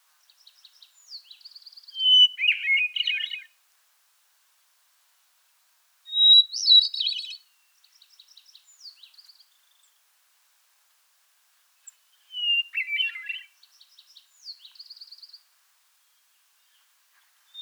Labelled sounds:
Hermit Thrush (Catharus guttatus)
- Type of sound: song